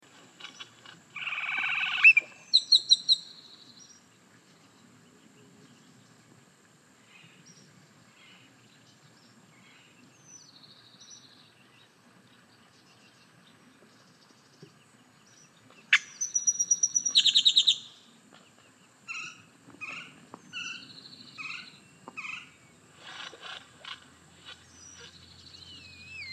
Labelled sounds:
Great-tailed Grackle (Quiscalus mexicanus)
- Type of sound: song
- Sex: male
- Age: adult
- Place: San Bernardino National Wildlife Refuge, Cochise County, Arizona, United States
- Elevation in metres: 1100
- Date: 2020-03-15 10:58
- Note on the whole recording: male singing from an interior perch about 15 m up in a large cottonwood; no other bird visible; a site where birds occasional prospect/advertise, but nothing happens because no one is around (they do breed a kilometer away); subspecies--nominate or intergrade (much colonization in Arizona)